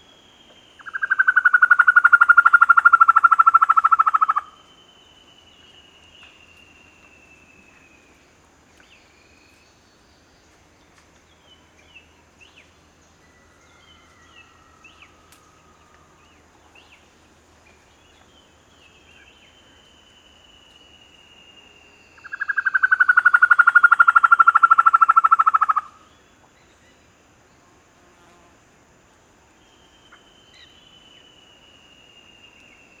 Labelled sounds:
Masked Antpitta (Hylopezus auricularis)
- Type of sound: song